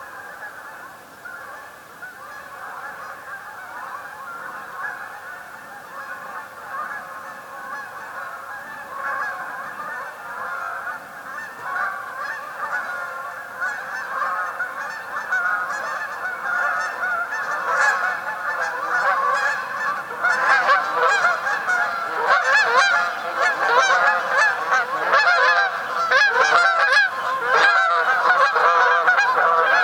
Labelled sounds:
Canada Goose (Branta canadensis)
- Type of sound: call, flight call
- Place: Essen, Antwerpen, Vlaanderen, Belgium
- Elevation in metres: 30
- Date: 2018-09-16 00:00